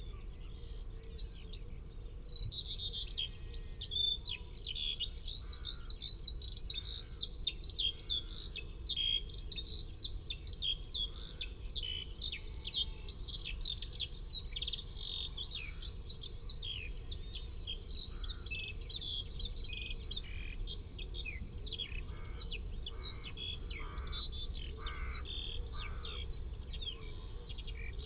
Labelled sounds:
Eurasian Skylark (Alauda arvensis)
- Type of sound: song
- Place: Ryedale District (near West Heslerton), North Yorkshire, England, United Kingdom
- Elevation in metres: 120
- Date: 2007-06-18